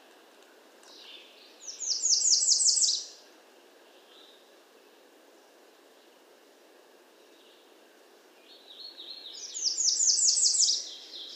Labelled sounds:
American Redstart (Setophaga ruticilla)
- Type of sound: song